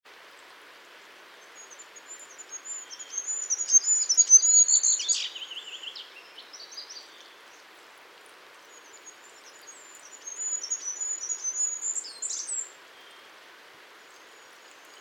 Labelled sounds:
Goldcrest (Regulus regulus)
- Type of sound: song
- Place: Lierne, Trøndelag, Norway
- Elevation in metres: 460
- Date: 2020-06-09 14:50